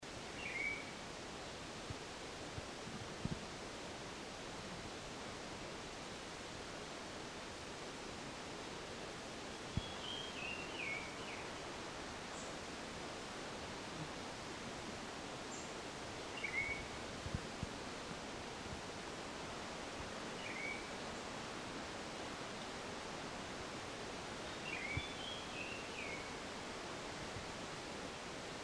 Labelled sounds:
White-bellied Wren (Uropsila leucogastra)
- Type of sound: song
- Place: Belize Rio Bravo Research Area, Orange Walk Dist., Belize
- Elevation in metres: 100
- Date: 1994-02-17